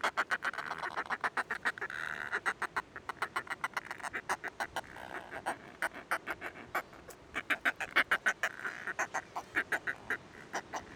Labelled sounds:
Northern Fulmar (Fulmarus glacialis)
- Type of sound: call